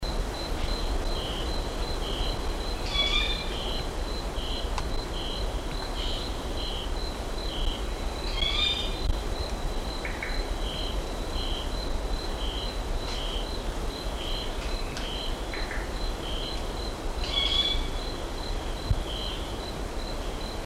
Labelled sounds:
Inca Jay (Cyanocorax yncas)
- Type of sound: call
- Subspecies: cyanodorsalis
- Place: La Suiza (sendero El Manzano), SFF Otun/Quimbaya, corregimiento La Florida, Pereira, Risaralda, Colombia
- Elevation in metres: 1700
- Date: 1999-03-19 10:42